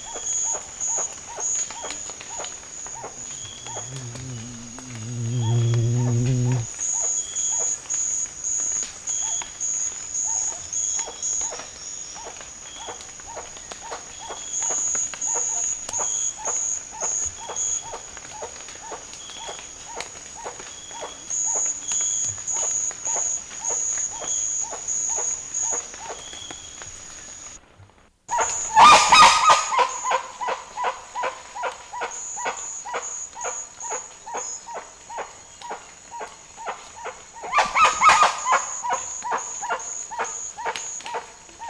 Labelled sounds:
Spix's Guan (Penelope jacquacu)
- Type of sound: call